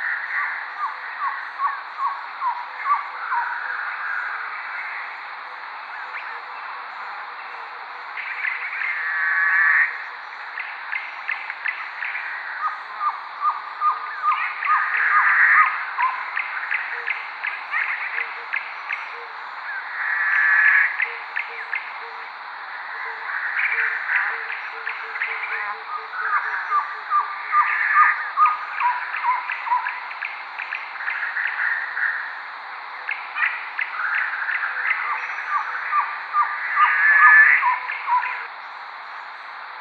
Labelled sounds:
Bar-tailed Trogon (Apaloderma vittatum)
- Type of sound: song